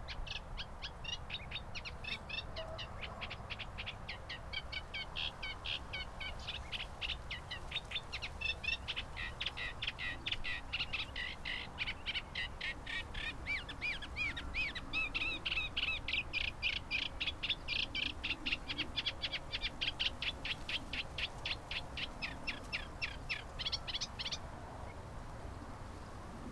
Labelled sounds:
Eurasian Reed Warbler (Acrocephalus scirpaceus)